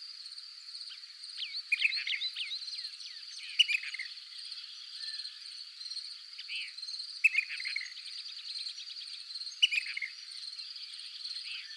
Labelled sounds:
Ash-throated Flycatcher (Myiarchus cinerascens)
- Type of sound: dawn song